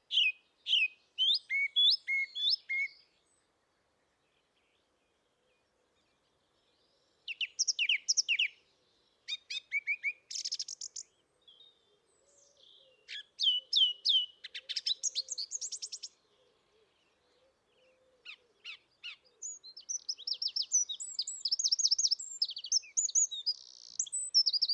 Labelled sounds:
Song Thrush (Turdus philomelos)